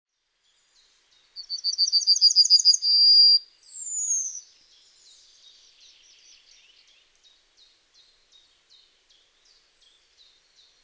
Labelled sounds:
Yellowhammer (Emberiza citrinella)
- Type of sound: song
- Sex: male
- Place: Gmina Ełk (near Ełk), ełcki, warmińsko-mazurskie, Poland
- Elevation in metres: 130
- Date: 2016-06-24 13:00
- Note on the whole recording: Dominating dialect in region and to the NEW Poland - especially first strophe with rising beginning - this are copied xactly in detail in the entire this stanza by all heard hundreds of birds in region